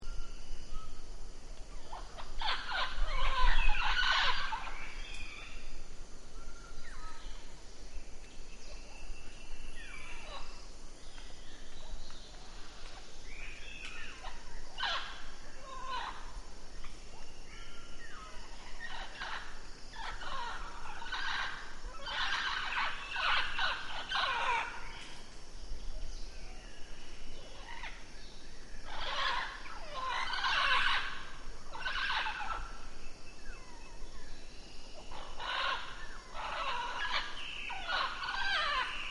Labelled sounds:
Kawall's Amazon (Amazona kawalli)
- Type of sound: call
- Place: Cristalino Jungle Lodge, MT, Brazil
- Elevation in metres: 260
- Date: 2011-09-18 06:50